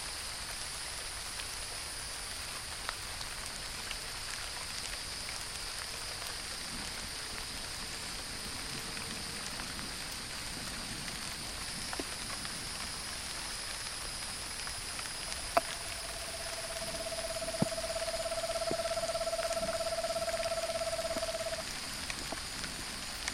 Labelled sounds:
Eastern Screech Owl (Megascops asio)
- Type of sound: call